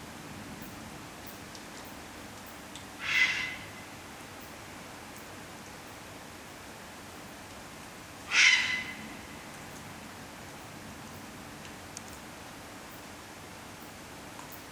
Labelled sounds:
Grey Heron (Ardea cinerea)
- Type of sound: nocturnal flight call